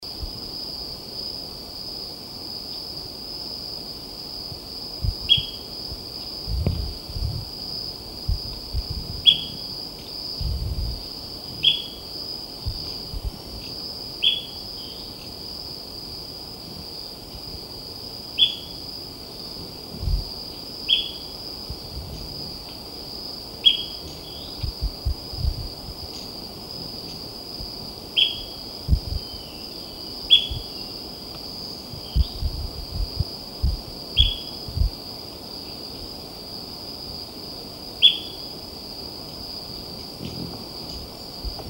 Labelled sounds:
Pale-edged Flycatcher (Myiarchus cephalotes)
- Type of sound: call
- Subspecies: cephalotes
- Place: Morona-Santiago: w-slope Cord. de Cutucú, Ecuador
- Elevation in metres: 1640
- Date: 2002-08-17 11:20